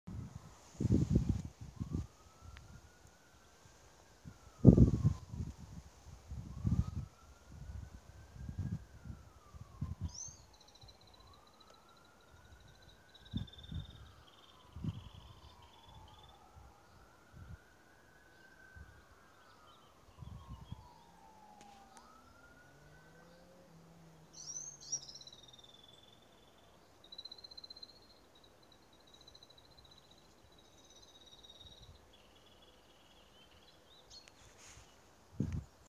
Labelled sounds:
Eurasian Blackcap (Sylvia atricapilla)
- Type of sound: song
- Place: Taunton Deane District (near Taunton), Somerset, England, United Kingdom
- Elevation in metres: 20
- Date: 2018-05-23 13:30